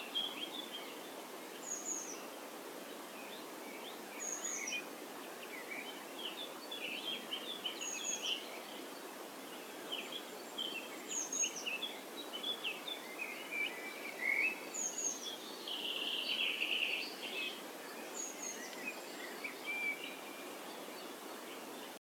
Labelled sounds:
Eurasian Blue Tit (Cyanistes caeruleus)